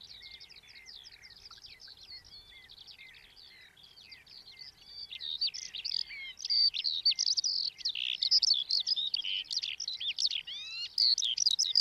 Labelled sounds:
Common Redshank (Tringa totanus)